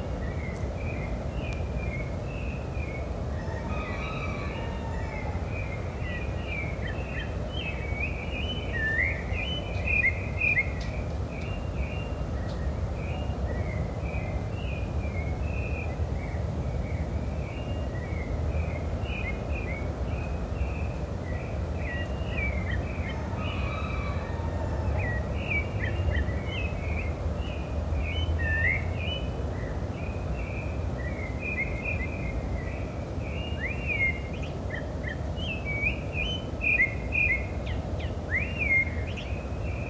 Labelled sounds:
Rufous-bellied Thrush (Turdus rufiventris)
- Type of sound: song